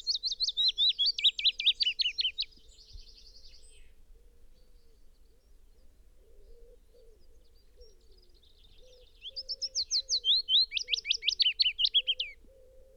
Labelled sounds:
Willow Warbler (Phylloscopus trochilus)
- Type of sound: song